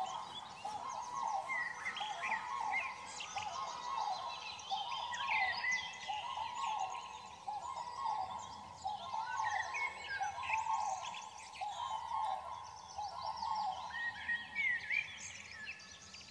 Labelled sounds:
Common Crane (Grus grus)